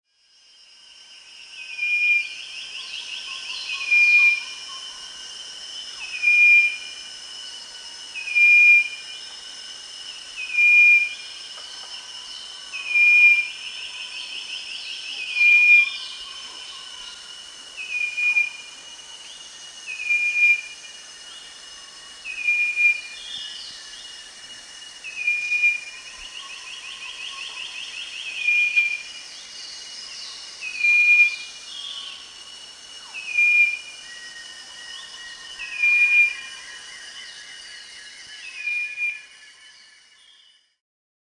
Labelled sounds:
Striped Wren-Babbler (Kenopia striata)
- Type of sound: song
- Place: Danum Valley, Sabah, Borneo, Malaysia
- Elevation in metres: 240